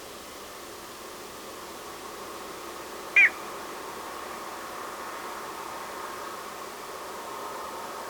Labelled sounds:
Little Bittern (Ixobrychus minutus)
- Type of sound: nocturnal flight call
- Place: Premià de Mar, Spain
- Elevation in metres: 0
- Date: 2021-09-12 05:30